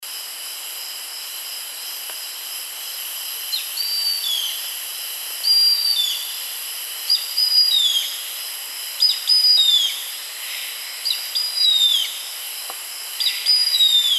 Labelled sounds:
Jerdon's Baza (Aviceda jerdoni)
- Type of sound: call
- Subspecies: borneensis
- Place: Kubah National Park, waterfall trail, Sarawak, Malaysia
- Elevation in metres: 340
- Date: 2014-02-17 11:35
- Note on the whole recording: The bird was calling high in the canopy and not seen well - it could potentially have been Wallace's Hawk-eagle. However, it is identified here as Jerdon's Baza based on comparison with sound recordings because of its similarity to XC92629. Same individual as XC196886, XC196887